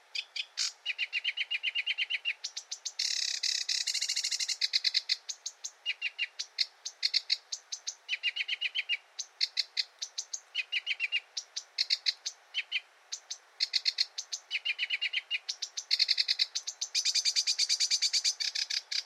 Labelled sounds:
Sedge Warbler (Acrocephalus schoenobaenus)
- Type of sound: song